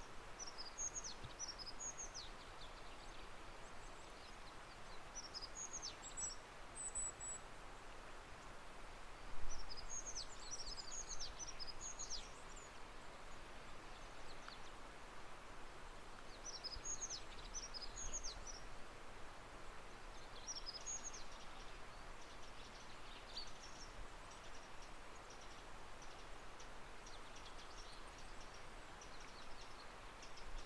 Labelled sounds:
European Crested Tit (Lophophanes cristatus)
- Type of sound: song